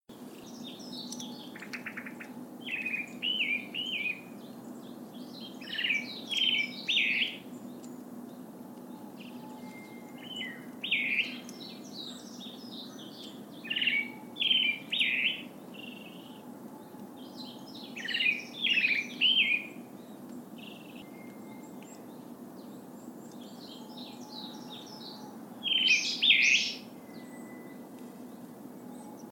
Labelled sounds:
Pale Thrush (Turdus pallidus)
- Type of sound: song
- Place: Chilgok-gun, Gyeongsangbuk-do, South Korea
- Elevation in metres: 320
- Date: 2017-04-04 07:00